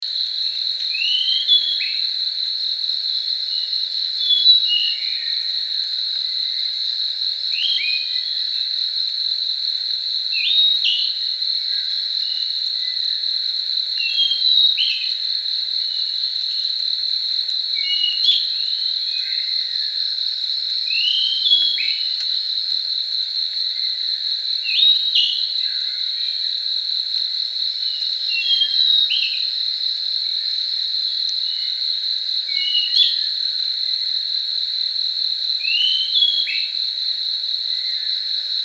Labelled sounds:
Ryukyu Flycatcher (Ficedula owstoni)
- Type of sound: song
- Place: Yuwandake area, Amami Island, Japan
- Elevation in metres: 550
- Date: 2013-06-16 05:10
- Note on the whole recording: Natural song, deciduous forest. Same individual as on XC156004, presumable a male. Sometimes split as Ryukyu (Owston's) Flycatcher Ficedula owstoni